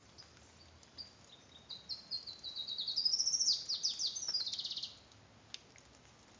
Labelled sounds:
Black-crested Warbler (Myiothlypis nigrocristata)
- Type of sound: song
- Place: La Sonadora, Calarcá, Quindío, Colombia
- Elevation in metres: 3000
- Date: 2022-03-08 07:00